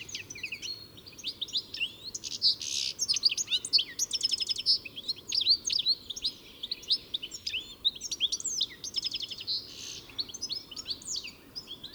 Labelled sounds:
European Goldfinch (Carduelis carduelis)
- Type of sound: song